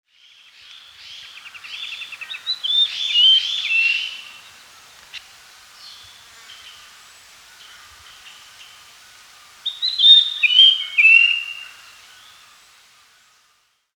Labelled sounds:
Black-winged Cuckooshrike (Lalage melaschistos)
- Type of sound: song
- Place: Dongagali, Pakistan
- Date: 1996-07-19